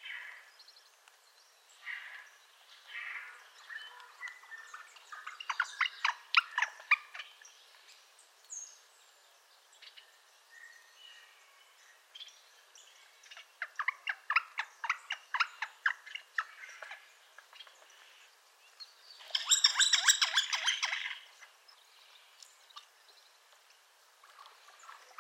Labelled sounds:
Northern Flicker (Colaptes auratus)